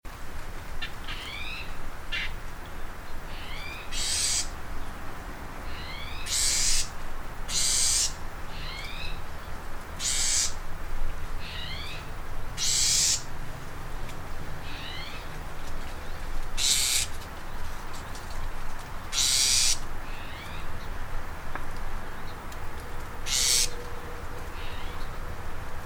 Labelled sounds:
Bewick's Wren (Thryomanes bewickii)
- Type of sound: call
- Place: Swan Lake, Victoria, Vancouver Island, BC, Canada
- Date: 2012-09-09 10:34